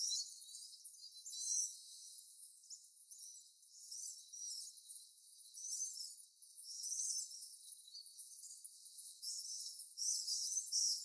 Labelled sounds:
Purple-crowned Lorikeet (Parvipsitta porphyrocephala)
- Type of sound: call